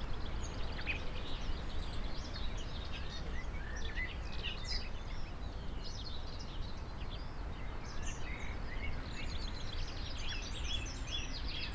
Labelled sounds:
Common Blackbird (Turdus merula)